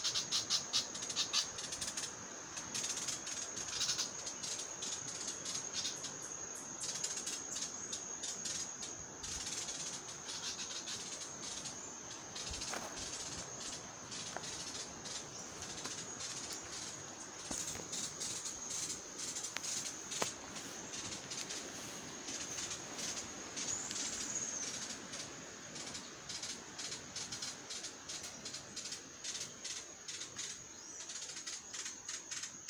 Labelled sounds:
Bay Wren (Cantorchilus nigricapillus)
- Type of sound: call